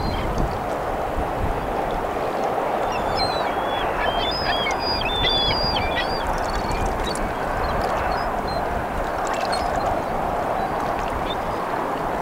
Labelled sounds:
Ring-billed Gull (Larus delawarensis)
- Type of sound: call